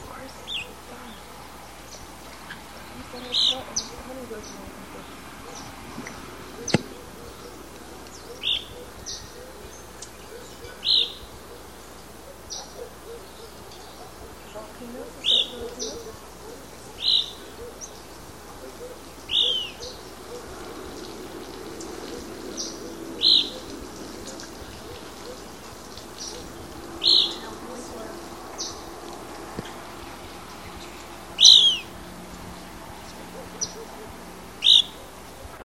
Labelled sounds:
Mountain Elaenia (Elaenia frantzii)
- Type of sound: dawn song